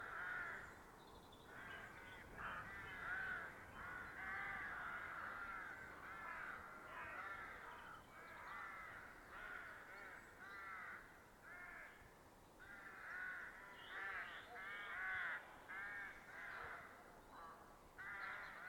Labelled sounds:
Rook (Corvus frugilegus)
- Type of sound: call
- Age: adult
- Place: Arrondissement d'Abbeville (near Coulonvillers), Somme, Hauts-de-France, France
- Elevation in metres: 70
- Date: 2021-03-09 18:28